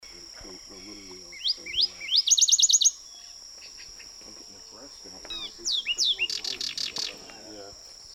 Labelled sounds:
Zapata Wren (Ferminia cerverai)
- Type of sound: song
- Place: Rio Antiguanico, Zapata Swamp, Cuba
- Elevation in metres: 5
- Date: 2012-04-04